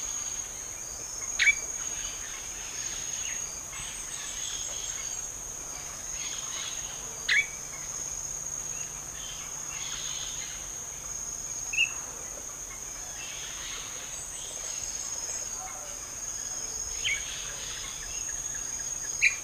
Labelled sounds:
Spot-breasted Oriole (Icterus pectoralis)